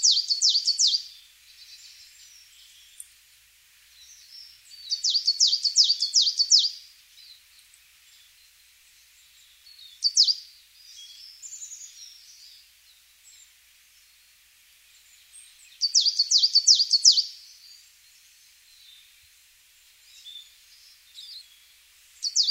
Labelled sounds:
Coal Tit (Periparus ater)
- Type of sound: song